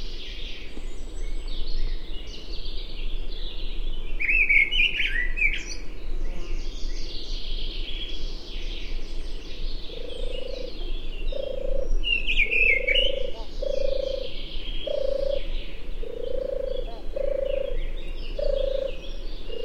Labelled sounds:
Mistle Thrush (Turdus viscivorus)
- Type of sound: song